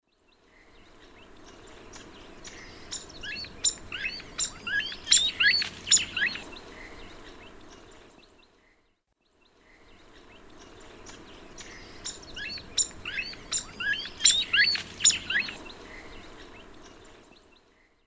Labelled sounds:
Groove-billed Ani (Crotophaga sulcirostris)
- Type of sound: flight call
- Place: Manabí: La Segua marsh (Chone lakes), Ecuador
- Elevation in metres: 20